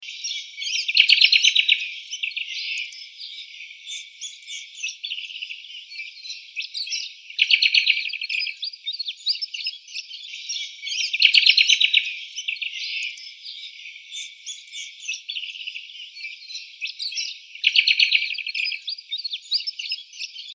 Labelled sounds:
Brown Honeyeater (Lichmera indistincta)
- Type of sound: song
- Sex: male
- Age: adult
- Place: Brisbane Ranges NP, Melton, Victoria, Australia
- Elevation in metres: 360
- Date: 2019-03-14 10:00